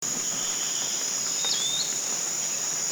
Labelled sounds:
Forest Elaenia (Myiopagis gaimardii)
- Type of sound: song
- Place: Cujubim, Rondônia, Brazil
- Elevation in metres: 110
- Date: 2014-11-12 06:30
- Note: FCF1193 - Fonoteca Casa da Floresta